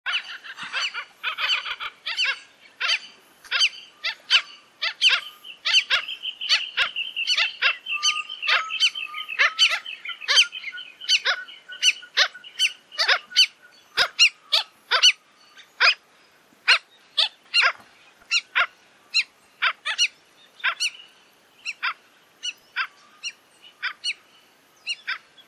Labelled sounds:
Black Skimmer (Rynchops niger)
- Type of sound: song
- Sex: female, male
- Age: juvenile
- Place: Fundação Bradesco, Formoso do Araguaia, Tocantins, Brazil
- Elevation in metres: 200
- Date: 2018-10-26 18:04